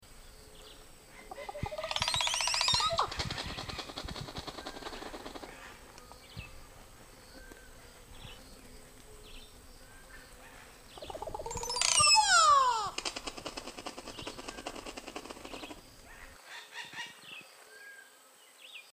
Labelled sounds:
Crested Oropendola (Psarocolius decumanus)
- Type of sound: song
- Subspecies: maculosus
- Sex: male
- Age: adult
- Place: Tucavaca area, PN Kaa Iya, Departamento de Santa Cruz, Bolivia
- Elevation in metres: 300
- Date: 2021-11-02 16:17
- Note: two displays